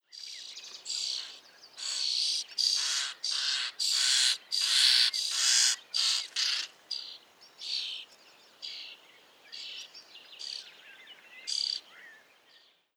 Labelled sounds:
Common Starling (Sturnus vulgaris)
- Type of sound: begging call, call
- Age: adult, juvenile
- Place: Palupõhja, Puhja Parish, Tartu maakond, Estonia
- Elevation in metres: 40
- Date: 2022-05-28 18:30
- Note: Adult feeding the young. hpf